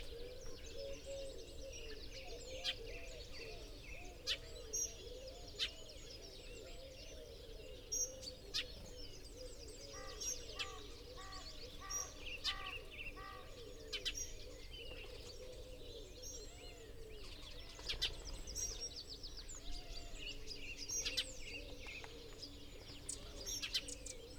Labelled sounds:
Eurasian Tree Sparrow (Passer montanus)
- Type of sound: call